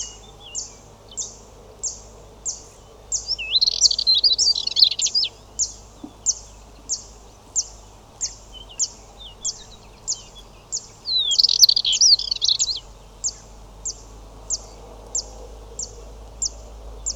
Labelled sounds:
Spectacled Warbler (Curruca conspicillata)
- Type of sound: song